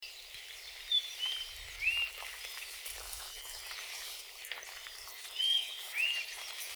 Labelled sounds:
Black-winged Cuckooshrike (Lalage melaschistos)
- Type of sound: song
- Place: Bhimtal, Nainital, Uttarakhand, India
- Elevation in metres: 1500
- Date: 2016-04-03 12:30